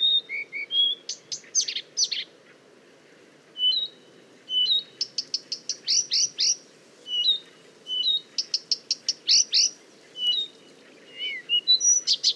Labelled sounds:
Blyth's Reed Warbler (Acrocephalus dumetorum)
- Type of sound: song